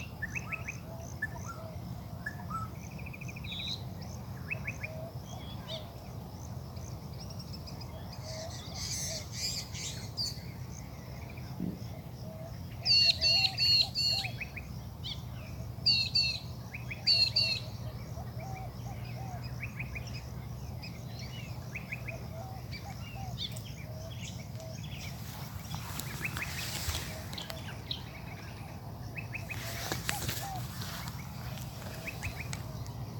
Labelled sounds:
Striated Pardalote (Pardalotus striatus)
- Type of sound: song
- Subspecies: uropygialis
- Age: adult
- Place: Charles Darwin University, Darwin Municipality, Northern Territory, Australia
- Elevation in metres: 10
- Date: 2021-04-22 07:25